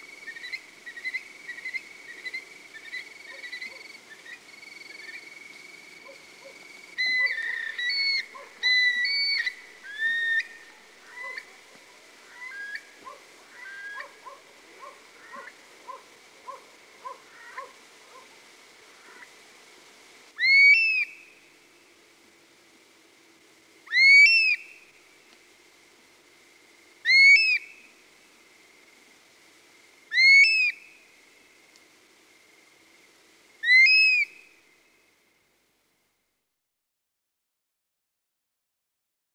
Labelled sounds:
Eurasian Stone-curlew (Burhinus oedicnemus)
- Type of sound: call